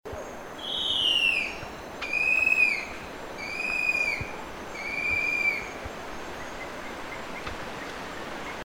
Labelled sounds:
Spotted Woodcreeper (Xiphorhynchus erythropygius)
- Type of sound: call
- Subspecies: insolitus
- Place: Altos del Torreón, Altos de Cerro Azul, Panama
- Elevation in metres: 800
- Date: 2015-04-18 17:30